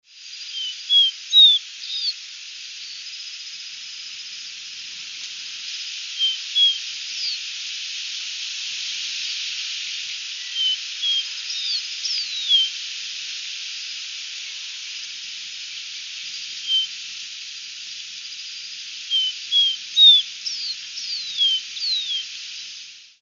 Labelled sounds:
Dark-throated Seedeater (Sporophila ruficollis)
- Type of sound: song
- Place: El Queguayar, Paysandu, Uruguay
- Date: 2003-11-14